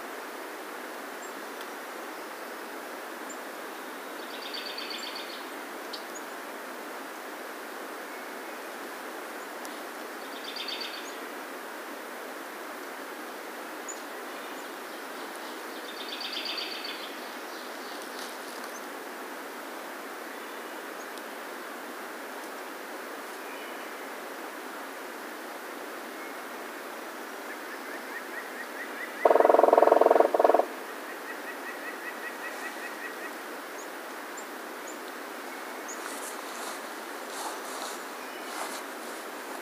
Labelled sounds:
Northern Flicker (Colaptes auratus)